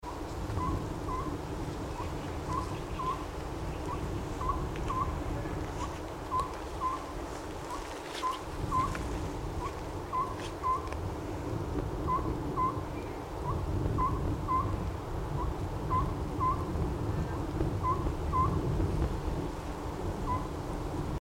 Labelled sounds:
Oriental Scops Owl (Otus sunia)
- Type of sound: song
- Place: Beijing, Yuanmingyuan Park, China
- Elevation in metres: 50
- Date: 2022-05-16 19:30